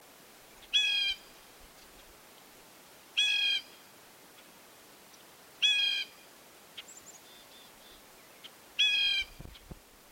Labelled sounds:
Blue Jay (Cyanocitta cristata)
- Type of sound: song
- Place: Northern Bruce Peninsula (near Miller Lake), Bruce County, Ontario, Canada
- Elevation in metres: 180
- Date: 2017-05-15 06:00